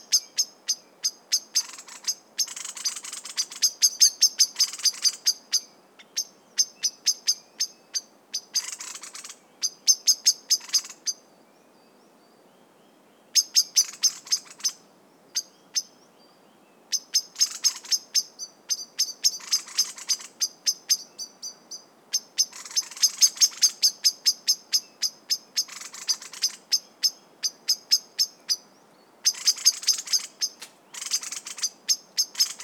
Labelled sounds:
Common Blackbird (Turdus merula)